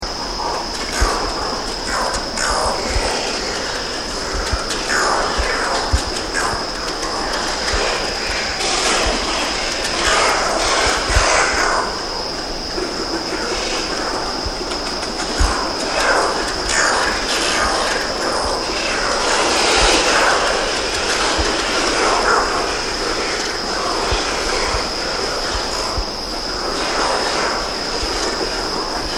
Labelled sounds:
Oilbird (Steatornis caripensis)
- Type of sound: Calls in the cave
- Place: Old rd Cochabamba - V. Tunari, Camp 5; Carrasco NP, Cochabamba, Bolivia
- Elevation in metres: 700
- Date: 1996-09-08 10:30
- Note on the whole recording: In the "Cuevas del Repechón" at 450 m